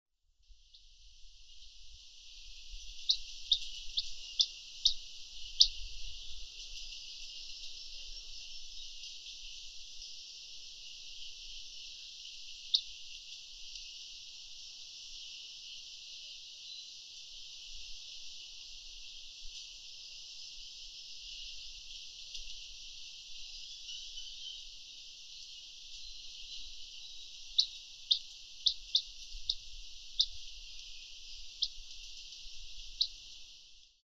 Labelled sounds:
Least Flycatcher (Empidonax minimus)
- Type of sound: call
- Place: Mejicanos, San Salvador, San Salvador, El Salvador
- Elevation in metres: 750